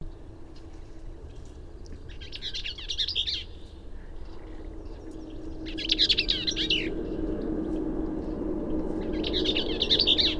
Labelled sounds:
Bell's Vireo (Vireo bellii)
- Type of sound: song, highway noise
- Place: Pahranaget National Wildlife Refuge, Lincoln County, Nevada, United States
- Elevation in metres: 1000
- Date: 2022-04-20 07:30